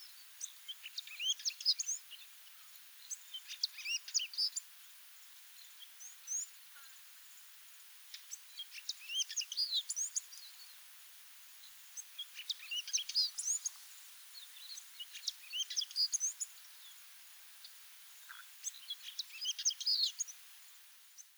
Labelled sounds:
Red-cheeked Cordon-bleu (Uraeginthus bengalus)
- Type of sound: song